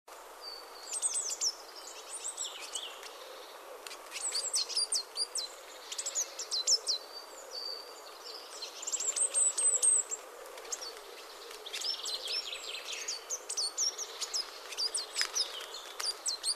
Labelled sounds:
Coal Tit (Periparus ater)
- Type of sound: extended song
- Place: Northaw, Herts, United Kingdom
- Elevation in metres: 120
- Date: 2013-04-07 07:55
- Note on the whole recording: Male chasing female, then fluttering wings alongside her and singing continuously, briefly mating with female